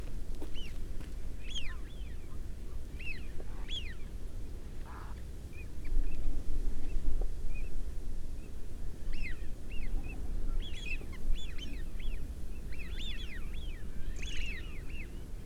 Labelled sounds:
Eurasian Wigeon (Mareca penelope)
- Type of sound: call
- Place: Suffolk Coastal District, Suffolk, England, United Kingdom
- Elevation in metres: 0
- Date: 2014-11-13 08:26
- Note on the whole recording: Wigeon call ... not filtered ... parabolic ... very windy